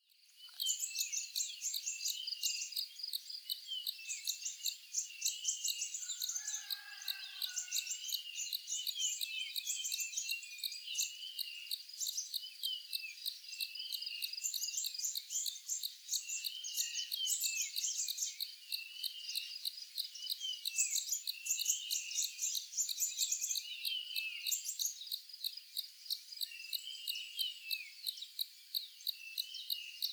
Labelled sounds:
Crimson Sunbird (Aethopyga siparaja)
- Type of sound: song
- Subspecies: mangini
- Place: Tad Thong, Luang Prabang, Laos
- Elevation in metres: 440
- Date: 2021-04-16 06:15